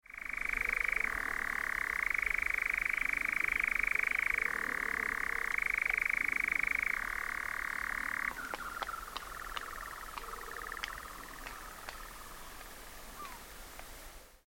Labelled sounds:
European Nightjar (Caprimulgus europaeus)
- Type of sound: song
- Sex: male
- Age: adult
- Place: A Selva Negra, Santiago de Compostela, A Coruña, Galicia, Spain
- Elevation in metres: 340
- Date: 2021-05-13 22:00
- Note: Churring song with spluttering ending and clapping